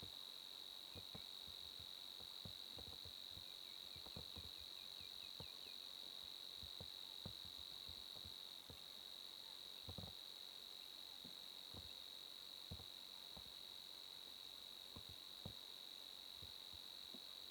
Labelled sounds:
Savi's Warbler (Locustella luscinioides)
- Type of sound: song